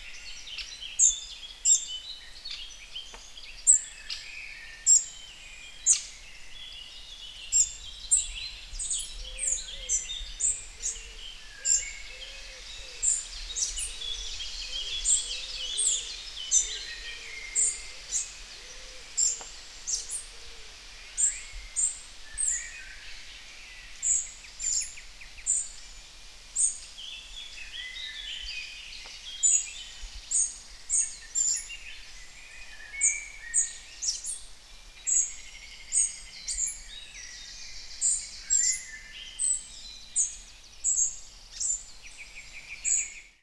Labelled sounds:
Spotted Flycatcher (Muscicapa striata)
- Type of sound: song